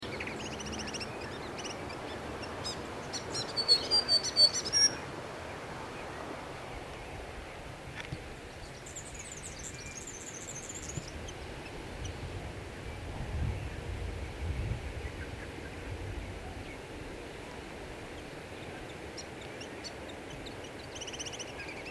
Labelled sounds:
Grey Fantail (Rhipidura albiscapa)
- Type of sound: song
- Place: Fawkner, Darebin City, Victoria, Australia
- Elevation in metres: 80
- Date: 2021-10-16 15:00
- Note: A bird singing from wattle trees beside the grasslands